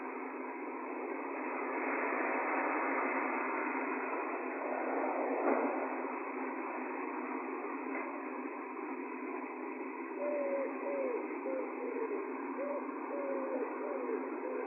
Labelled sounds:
Eurasian Collared Dove (Streptopelia decaocto)